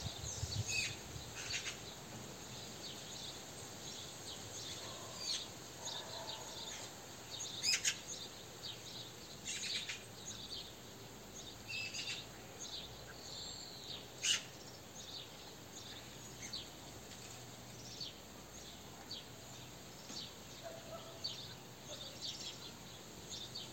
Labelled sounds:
Eurasian Magpie (Pica pica)
- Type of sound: call